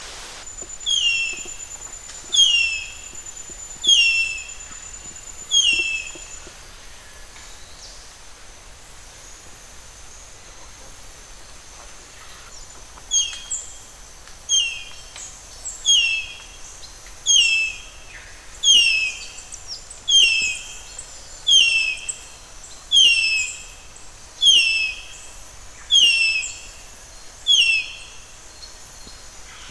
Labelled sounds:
Harpy Eagle (Harpia harpyja)
- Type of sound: call
- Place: Rio Grande area, Bolivar, Venezuela
- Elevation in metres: 100
- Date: 1994-04-17
- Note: ID certainty 100%. (Archiv. tape 7 side B track 44 seq. A)